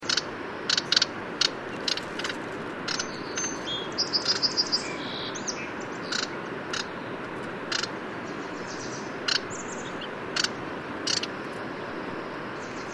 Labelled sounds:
Wrentit (Chamaea fasciata)
- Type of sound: call
- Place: Oceanside, Tillamook, Tillamook County, Oregon, United States
- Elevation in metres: 160
- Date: 2013-06-04 10:14
- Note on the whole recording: Calls of two birds foraging and moving through low roadside vegetation. Warm and calm day. Low frequencies filtered to reduce the roar of the nearby sea. Recording equipment: Telinga pro 7 Dat mic, Sound devices 702